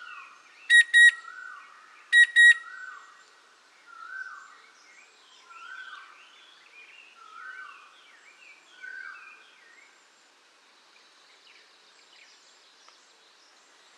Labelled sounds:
Chestnut-winged Cuckoo (Clamator coromandus)